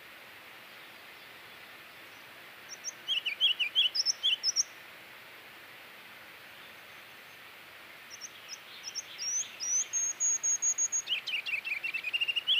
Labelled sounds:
Ruby-crowned Kinglet (Corthylio calendula)
- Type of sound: song